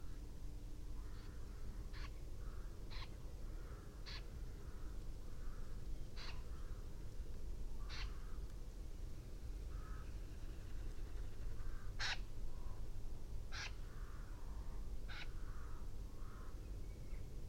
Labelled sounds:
Common Snipe (Gallinago gallinago)
- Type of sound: nocturnal flight call
- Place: Ireland (near Buttevant), Cork, County Cork, Ireland
- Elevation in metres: 90
- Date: 2021-04-10 23:00